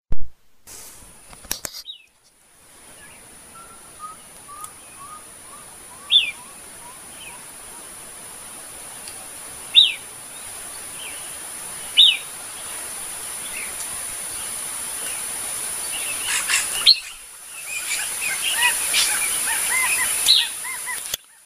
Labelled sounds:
Chilean Elaenia (Elaenia chilensis)
- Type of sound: fight call
- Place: PN La Campana, Chile
- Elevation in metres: 400
- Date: 2007-09-30 10:30